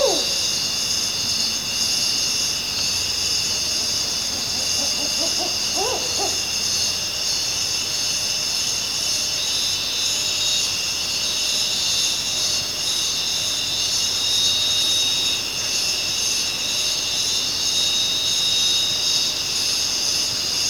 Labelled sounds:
Black-and-white Owl (Strix nigrolineata)